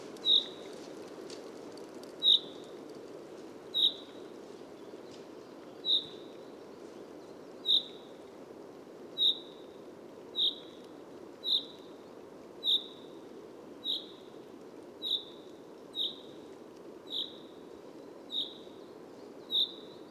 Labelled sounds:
Common Chaffinch (Fringilla coelebs)
- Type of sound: call
- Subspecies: coelebs
- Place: Dzhukey, Kazakhstan
- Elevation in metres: 398
- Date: 2011-05-06 19:32